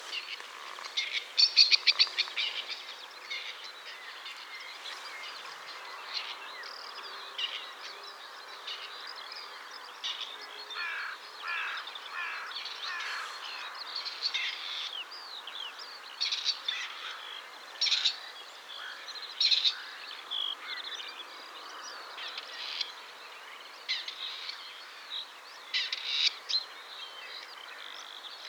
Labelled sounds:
Grey Partridge (Perdix perdix)
- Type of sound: flight call
- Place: Villepreux, Yvelines, Île-de-France, France
- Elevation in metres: 80
- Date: 2020-04-07 07:00